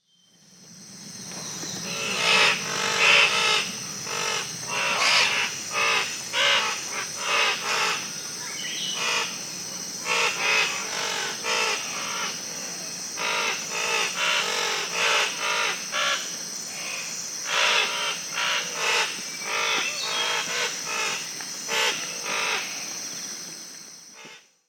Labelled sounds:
Masked Shining Parrot (Prosopeia personata)
- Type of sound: call
- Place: Pipeline track, Colo y Suva, Viti Levu, Fiji
- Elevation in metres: 200
- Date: 2017-04-02 07:30
- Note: A group of about 10 birds calling from high in the canopy